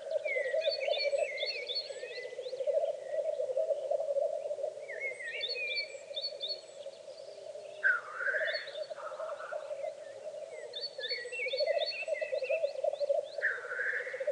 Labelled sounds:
Black Grouse (Lyrurus tetrix)
- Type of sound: song